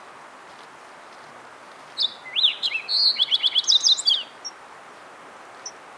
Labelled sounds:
Thick-billed Fox Sparrow (Passerella megarhyncha)
- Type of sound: song
- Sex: male
- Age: adult
- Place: Big Pine Canyon, Inyo County, California, United States
- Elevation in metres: 2300
- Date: 2021-04-12 11:00
- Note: Audio Technica ATR 6550 mic Tascam Dr-05 Audacity